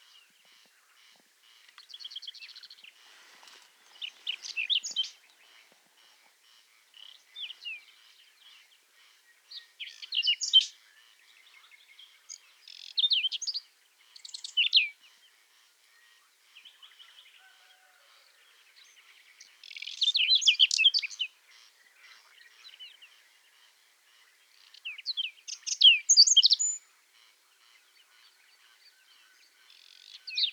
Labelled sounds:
Whinchat (Saxicola rubetra)
- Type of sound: song